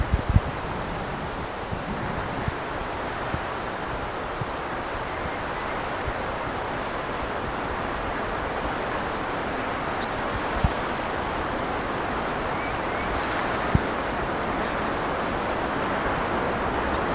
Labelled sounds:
European Rock Pipit (Anthus petrosus)
- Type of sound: call
- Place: Gedser, Kroghage, Denmark
- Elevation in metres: 3
- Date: 2017-11-05 07:25
- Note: Bird on migration. A volume increase applied, and have cut away other species - using Audacity